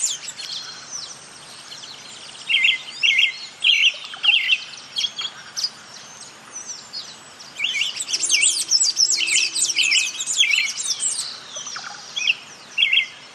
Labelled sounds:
Palm Tanager (Thraupis palmarum)
- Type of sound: song